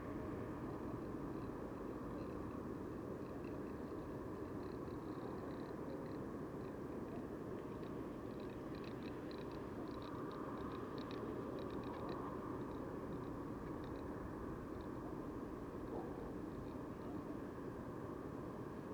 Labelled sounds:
Garganey (Spatula querquedula)
- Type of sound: flight call, nocturnal flight call
- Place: Leno, Provincia di Brescia, Lombardia, Italy
- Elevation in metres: 70
- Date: 2023-03-29 02:30